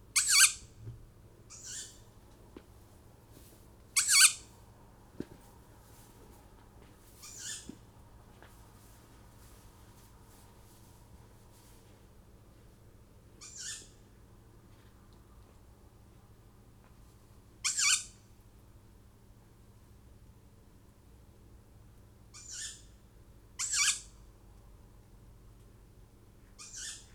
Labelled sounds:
Tawny Owl (Strix aluco)
- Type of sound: begging call